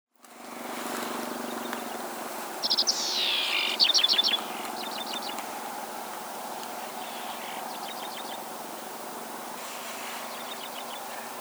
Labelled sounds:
Puna Pipit (Anthus brevirostris)
- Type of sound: call, flight call, song
- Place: La Paz Department, Bolivia
- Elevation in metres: 4000
- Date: 2016-09-18 07:30
- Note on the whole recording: Song from a perched bird on mound of rocks amid dry puna in altiplano. At end, it chased one or two others, giving flight calls